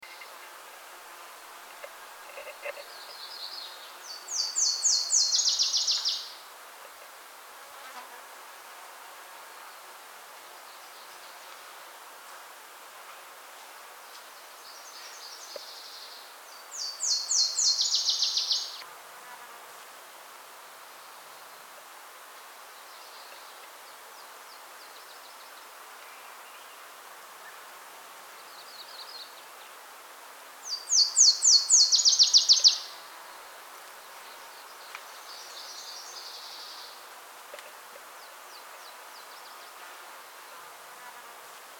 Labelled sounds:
Nashville Warbler (Leiothlypis ruficapilla)
- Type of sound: song
- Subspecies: ridgwayi
- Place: Keenes Horse Camp/ Muddy Meadows Area, Skamania County, Washington, United States
- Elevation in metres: 1300
- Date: 2015-06-17 09:02